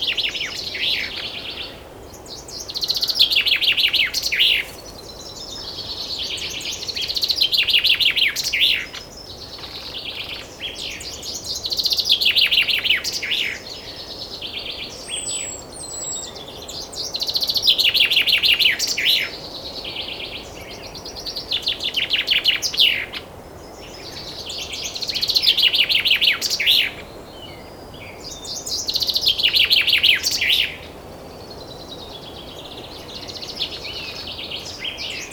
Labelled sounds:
Common Chaffinch (Fringilla coelebs)
- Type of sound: song